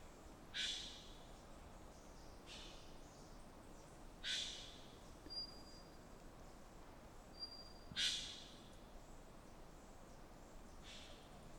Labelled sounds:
Black-collared Jay (Cyanolyca armillata)
- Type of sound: call
- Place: Salento, Salento, Quindío, Colombia
- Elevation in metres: 2400
- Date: 2017-10-10 13:00
- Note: sounds like some kind of crow? pls help